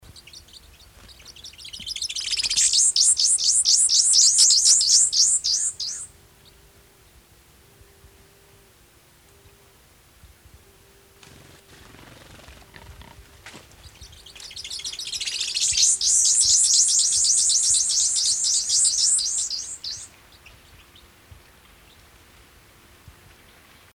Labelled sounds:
Santa Marta Brushfinch (Atlapetes melanocephalus)
- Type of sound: duet
- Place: Magdalena: San Lorenzo ridge, Sierra Nevada de Santa Marta, Colombia
- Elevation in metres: 2100
- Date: 2007-02-02 08:10
- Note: Humid forest. Krabbe (2008) cut 5. Tape reference: B 93-97